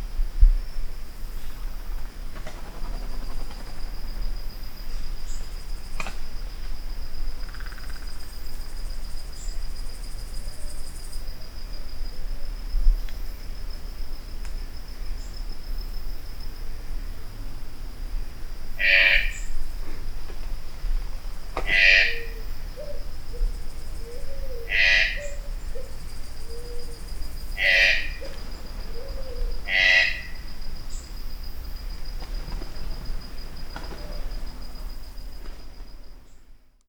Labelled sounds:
Green-billed Toucan (Ramphastos dicolorus)
- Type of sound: call, flight call, song
- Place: Praia Grande, Praia Grande, Santa Catarina, Brazil
- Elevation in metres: 600
- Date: 2016-03-06 18:04
- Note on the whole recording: ID 100% certain; filter: noise reduction and amplify (+5.0 dB); mountain forest; 15m from mic. A pair in moving around the canopy. Recorded with ZOOM H5n and Sennheiser ME66 shotgun mic